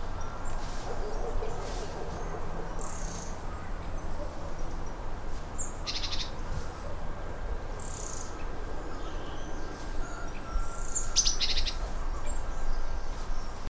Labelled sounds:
Great Tit (Parus major)
- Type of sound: call